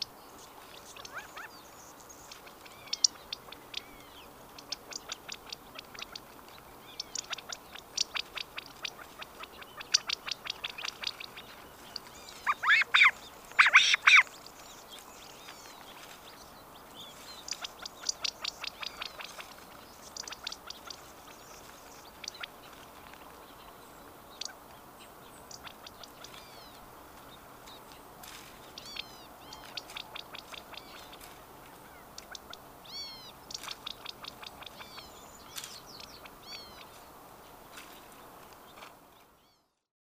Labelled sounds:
California Quail (Callipepla californica)